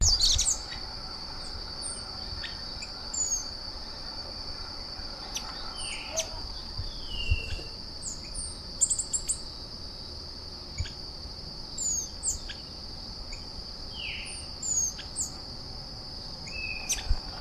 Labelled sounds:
Burnished-buff Tanager (Stilpnia cayana)
- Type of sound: call, song
- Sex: female, male
- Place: Jacareí, São Paulo, Brazil
- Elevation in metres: 700
- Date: 2017-01-04 08:30